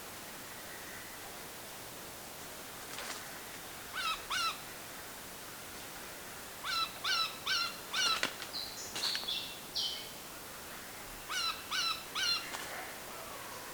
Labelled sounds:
Shelley's Greenbul (Arizelocichla masukuensis)
- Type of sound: call